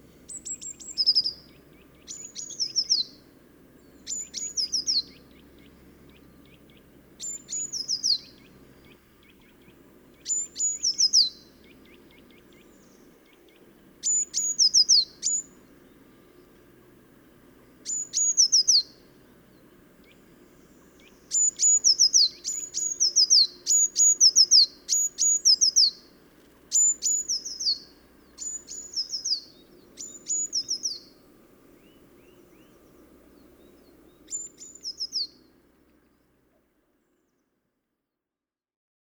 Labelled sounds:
Eurasian Blue Tit (Cyanistes caeruleus)
- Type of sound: song